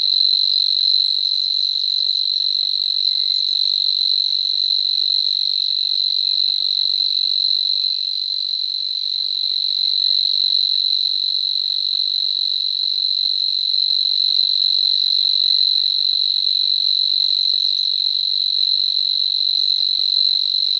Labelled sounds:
Savi's Warbler (Locustella luscinioides)
- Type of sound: song